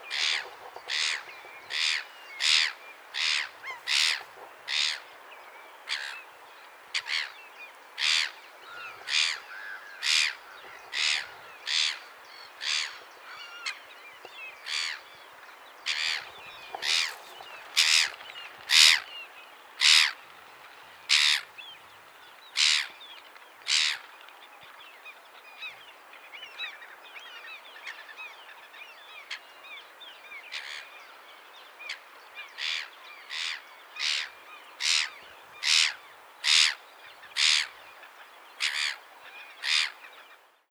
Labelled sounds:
Black-headed Gull (Chroicocephalus ridibundus)
- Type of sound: call